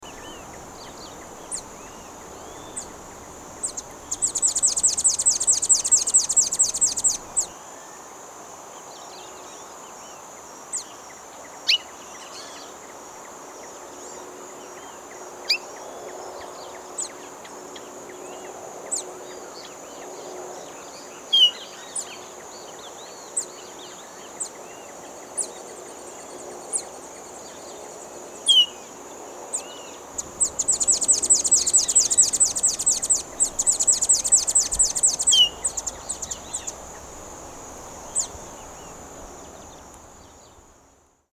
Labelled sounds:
Burnished-buff Tanager (Stilpnia cayana)
- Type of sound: song
- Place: Tonate-Macouria, Pripris Maillard, French Guiana
- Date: 2010-10-28